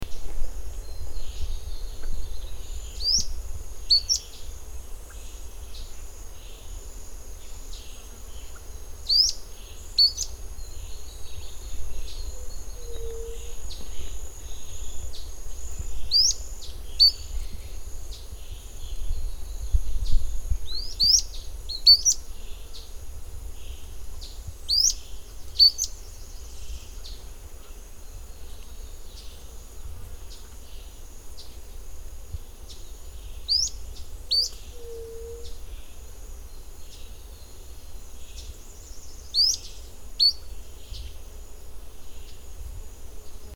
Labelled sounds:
Grey-bellied Spinetail (Synallaxis cinerascens)
- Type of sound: song
- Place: Forestal Belga (Cruce Caballero), San Pedro, Misiones, Argentina
- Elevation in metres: 420
- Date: 2019-10-11 09:00